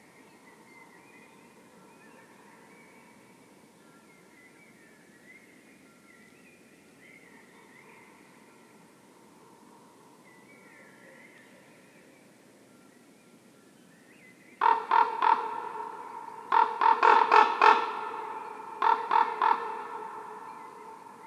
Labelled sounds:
Northern Raven (Corvus corax)